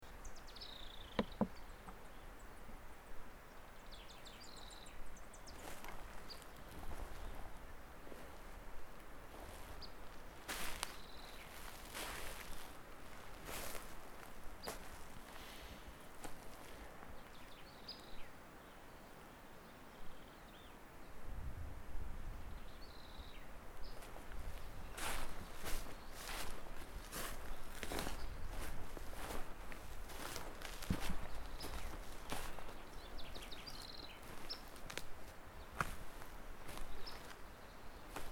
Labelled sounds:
Buff-winged Cinclodes (Cinclodes fuscus)
- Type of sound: alarm call, call, song
- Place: Valle Challhuaco, Bariloche (PN Nahuel Huapi), Río Negro, Argentina
- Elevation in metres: 1500
- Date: 2012-11-10 00:00
- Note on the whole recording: López-Lanús (2019) Lenga Cinclodes. BLL359/27 (A,TDA,CPT)